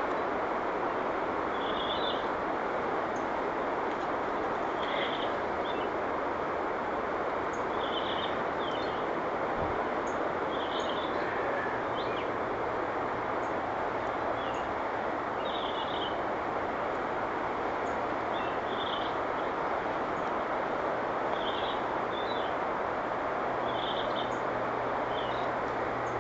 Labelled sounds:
Glossy-black Thrush (Turdus serranus)
- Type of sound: song